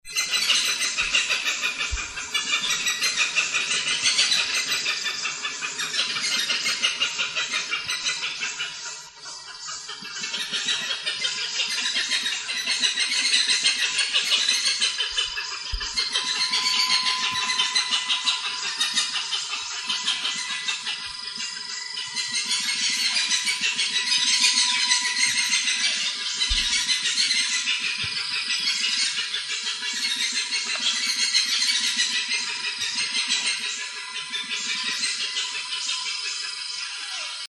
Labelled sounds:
Calayan Rail (Gallirallus calayanensis)
- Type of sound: song
- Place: Calayan Island, Cagayan Province, Luzon, Philippines
- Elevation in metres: 310
- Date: 2010-04-12 10:15
- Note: two birds dueting